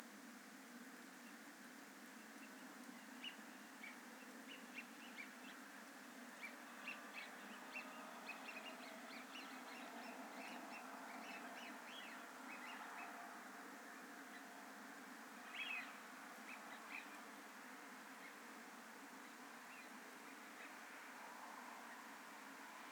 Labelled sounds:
Eurasian Wigeon (Mareca penelope)
- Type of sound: flight call, nocturnal flight call
- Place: Wijk bij Duurstede, Utrecht, Netherlands
- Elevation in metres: 4
- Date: 2020-03-18 22:22
- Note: Nocturnal migration. A flock of Eurasian wigeons passing. Recorded from backyard. Olympus LS12 with 2 Primo EM172 mics. Highpass filter: 1 kHz, 12 dB